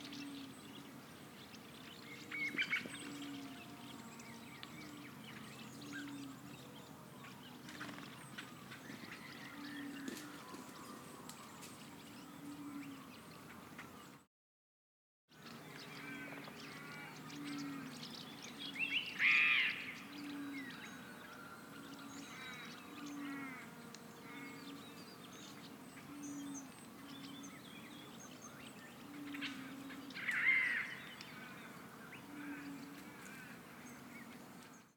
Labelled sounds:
White-browed Babbler (Pomatostomus superciliosus)